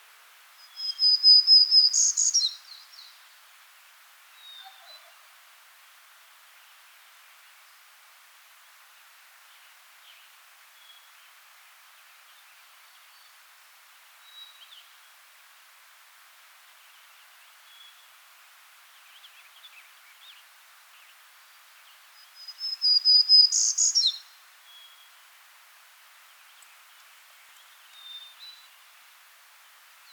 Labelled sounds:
Townsend's Warbler (Setophaga townsendi)
- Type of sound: call
- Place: Bethell Ridge Road, Yakima County, Washington, United States
- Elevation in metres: 1400
- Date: 2019-05-07 10:00
- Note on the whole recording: Bird singing unseen in a ponderosa pine forest